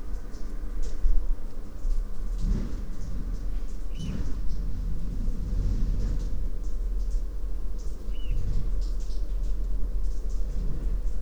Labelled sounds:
Eurasian Oystercatcher (Haematopus ostralegus)
- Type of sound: nocturnal flight call